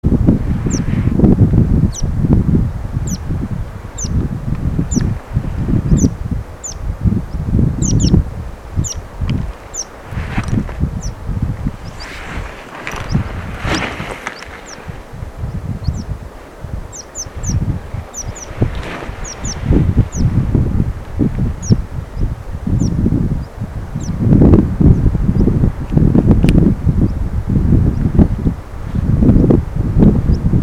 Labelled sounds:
Buff-bellied Pipit (Anthus rubescens)
- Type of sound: alarm call
- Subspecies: japonicus
- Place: Momskiy Natsional'nyy Ulus, Sakha Republic, Russian Federation
- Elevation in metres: 1200
- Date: 2021-07-01 08:00